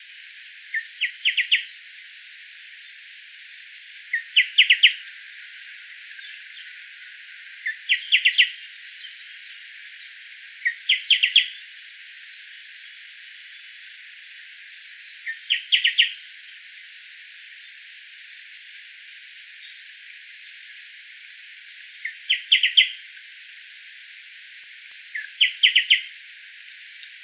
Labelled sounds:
Blyth's Shrike-babbler (Pteruthius aeralatus)
- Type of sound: song
- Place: Tambon Ban Luang, Amphoe Chom Thong, Chang Wat Chiang Mai, Thailand
- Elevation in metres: 2200
- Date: 2017-01-24 15:00
- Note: Bird, probably of small size, singing in a tree bordering a path leading to a farm. Pteruthius aeralatus ? Thank you in advance for your help. Bernard BOUSQUET Confirmation by Somkiat Pinyo